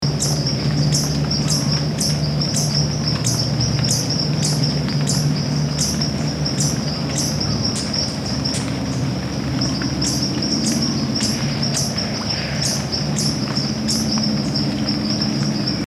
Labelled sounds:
Versicolored Emerald (Chrysuronia versicolor)
- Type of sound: song
- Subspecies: nitidifrons
- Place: Parauapebas, Pará, Brazil
- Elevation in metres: 700
- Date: 2019-04-25 07:00